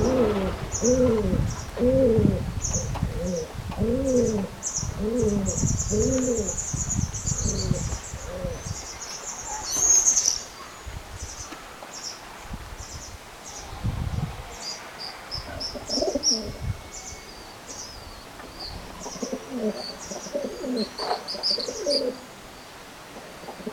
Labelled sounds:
Rock Dove (Columba livia)